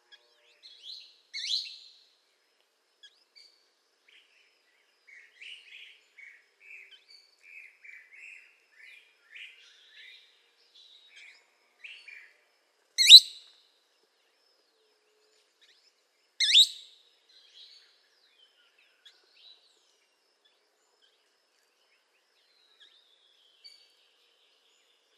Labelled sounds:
Thick-billed Kingbird (Tyrannus crassirostris)
- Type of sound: call